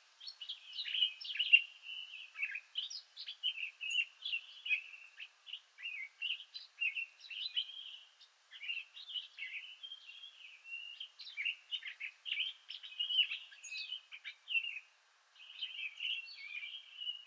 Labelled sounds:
Townsend's Solitaire (Myadestes townsendi)